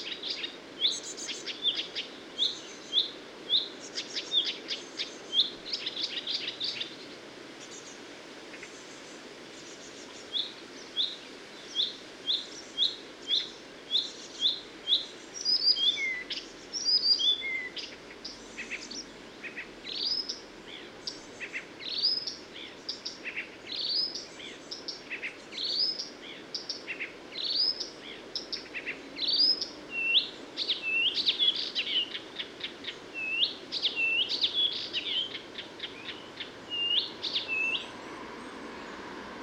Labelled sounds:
Blyth's Reed Warbler (Acrocephalus dumetorum)
- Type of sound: song